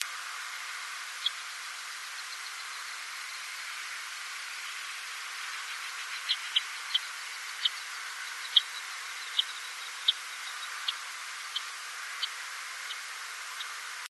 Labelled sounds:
Northern Shoveler (Spatula clypeata)
- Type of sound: nocturnal flight call, wing beats
- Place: Bremerhaven, Bremen, Germany
- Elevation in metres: 10
- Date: 2022-05-02 02:30